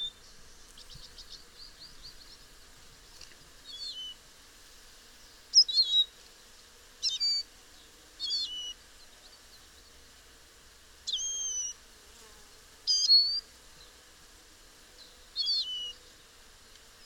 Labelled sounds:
Lesser Goldfinch (Spinus psaltria)
- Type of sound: call